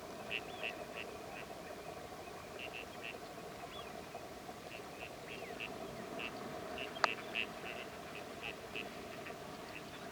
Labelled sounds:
Gadwall (Mareca strepera)
- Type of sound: call, nocturnal flight call
- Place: Radonvilliers, Aube, Grand Est, France
- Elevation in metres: 140
- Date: 2022-01-01 00:00